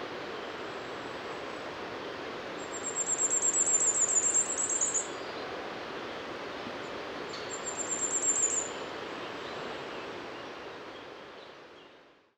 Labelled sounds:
Common Firecrest (Regulus ignicapilla)
- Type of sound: song